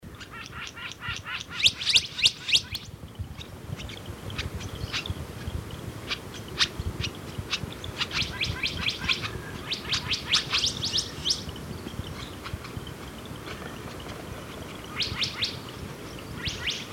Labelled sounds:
Tit-like Dacnis (Xenodacnis parina)
- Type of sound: song
- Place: Azuay: Laguna Illincocha, Cajas plateau, Ecuador
- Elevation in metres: 3900
- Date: 1991-02-28